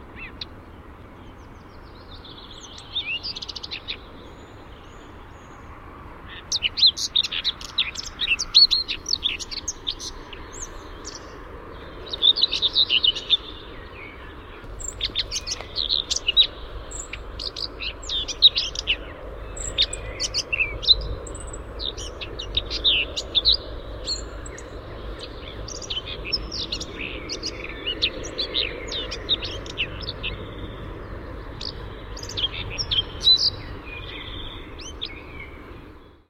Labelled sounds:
Common Whitethroat (Curruca communis)
- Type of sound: song